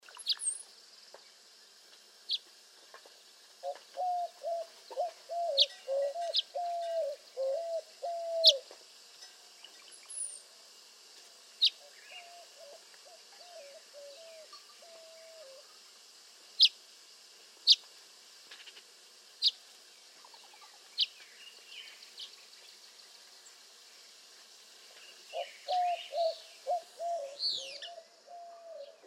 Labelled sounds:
Brown-headed Cowbird (Molothrus ater)
- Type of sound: call, song
- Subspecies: obscurus
- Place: Arroyo Uvalama, Álamos, Sonora, Mexico
- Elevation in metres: 400
- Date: 2018-05-10 07:50
- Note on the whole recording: from a flock of males and females at a cattle pen